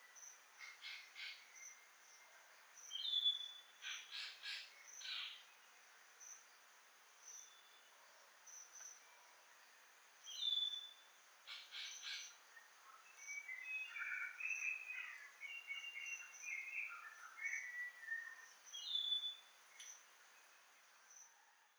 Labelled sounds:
White-crowned Robin-Chat (Cossypha albicapillus)
- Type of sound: song